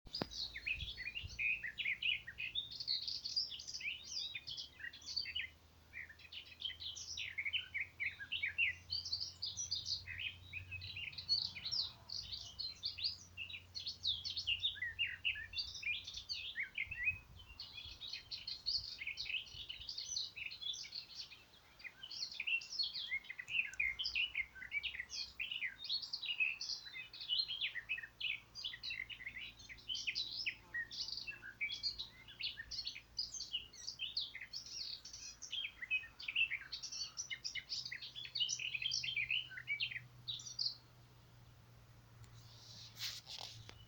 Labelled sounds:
Garden Warbler (Sylvia borin)
- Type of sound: song
- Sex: male
- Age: adult
- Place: Plougastel-Daoulas, Finistère, Bretagne, France
- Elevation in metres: 90
- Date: 2018-06-01 12:57